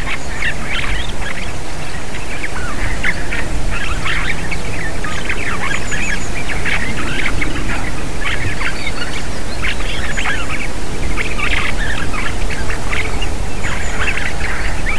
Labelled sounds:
Fieldfare (Turdus pilaris)
- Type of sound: song